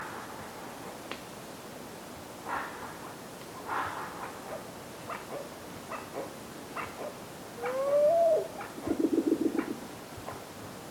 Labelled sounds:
Tawny-browed Owl (Pulsatrix koeniswaldiana)
- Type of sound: call, song
- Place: Itatiaia National Park, Rio de Janeiro, Brazil
- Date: 2004-07-29 06:00
- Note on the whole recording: ID certainty 100%. (Archiv. tape 326 side A track 2 seq. A)